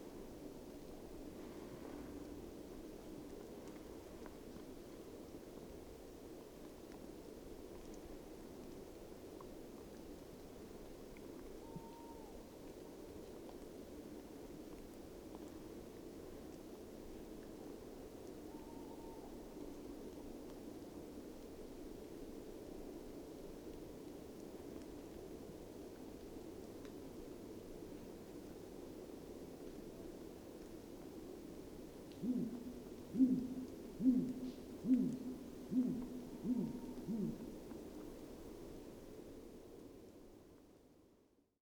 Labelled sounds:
Great Grey Owl (Strix nebulosa)
- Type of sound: song